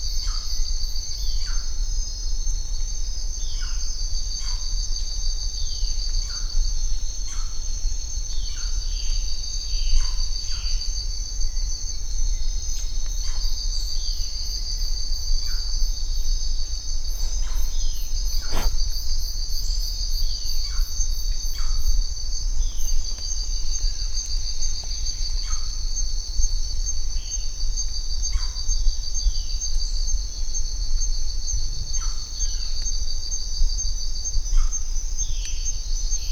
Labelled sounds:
Stresemann's Bristlefront (Merulaxis stresemanni)
- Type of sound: call